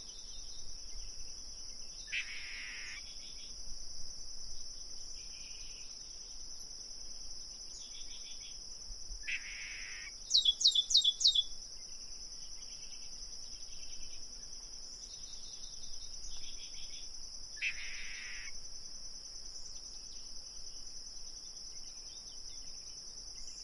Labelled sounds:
Small Tree Finch (Camarhynchus parvulus)
- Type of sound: song